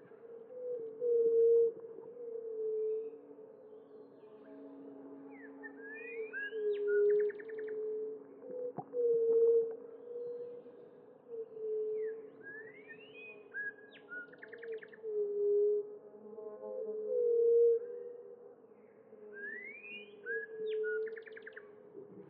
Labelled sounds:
White-tipped Dove (Leptotila verreauxi)
- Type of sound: song